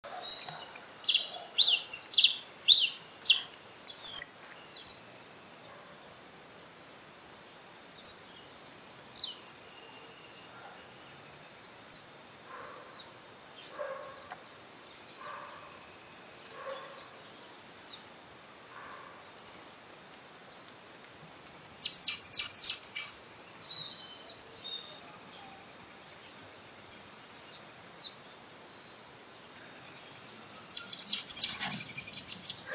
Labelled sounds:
Red Pileated Finch (Coryphospingus cucullatus)
- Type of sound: song
- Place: Reserva do Setor Sítio de Recreio Caraíbas-Goiânia, Goiás, Brazil
- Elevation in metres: 750
- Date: 2018-01-09 16:26